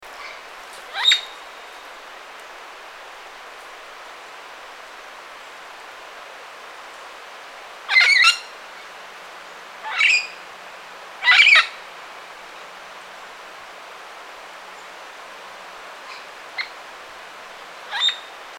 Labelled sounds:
Lilac-crowned Amazon (Amazona finschi)
- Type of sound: call
- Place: Barranca El Choncho, Jalisco, Mexico
- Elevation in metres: 340
- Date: 2015-04-03 10:00
- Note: Calling from perch